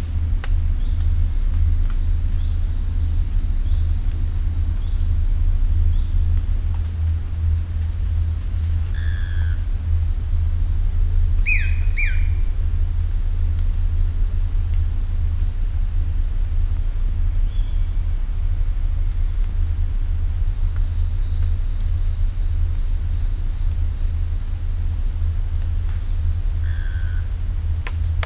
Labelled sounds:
Brownish Twistwing (Cnipodectes subbrunneus)
- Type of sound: song